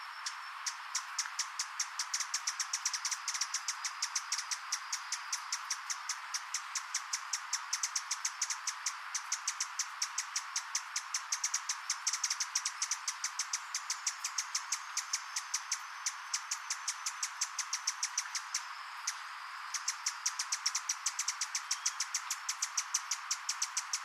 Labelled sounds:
Rufous-tailed Hummingbird (Amazilia tzacatl)
- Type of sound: call
- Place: Mindo, Pichincha, Ecuador
- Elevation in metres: 1200
- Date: 2015-03-02 16:00